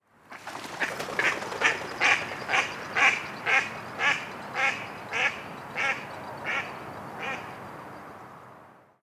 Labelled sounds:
Mallard (Anas platyrhynchos)
- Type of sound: flight call
- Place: Moissan (near Albi), Tarn, Occitanie, France
- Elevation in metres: 180
- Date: 2020-01-27 13:00
- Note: SennheiserME66-K6/MixPre 3 II ; High Pass Filter 200Hz 6db